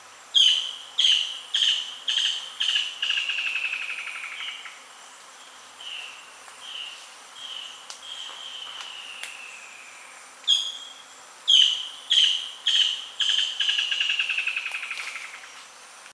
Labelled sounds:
Mangrove Kingfisher (Halcyon senegaloides)
- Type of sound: song